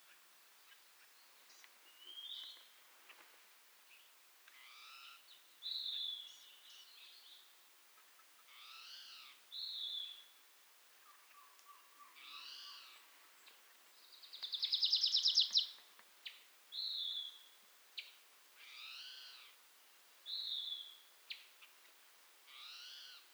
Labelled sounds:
Grace's Warbler (Setophaga graciae)